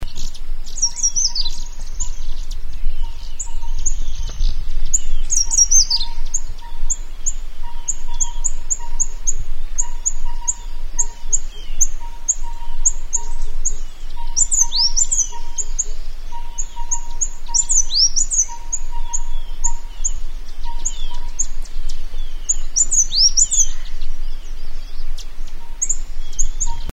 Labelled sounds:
Ashy-throated Warbler (Phylloscopus maculipennis)
- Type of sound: song
- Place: Mandala Pass, Arunachal Pradesh, India
- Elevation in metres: 2300
- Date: 2011-04-15 10:00